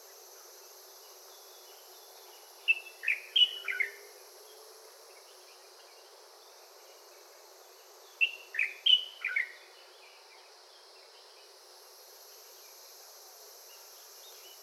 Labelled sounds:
Light-vented Bulbul (Pycnonotus sinensis)
- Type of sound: song